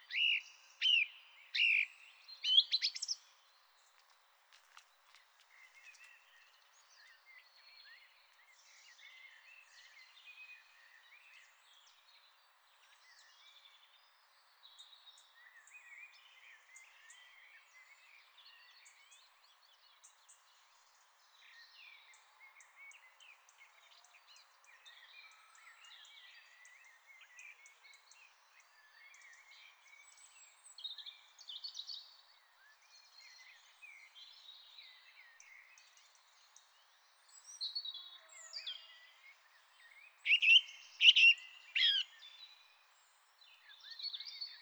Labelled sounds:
Song Thrush (Turdus philomelos)
- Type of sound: dawn song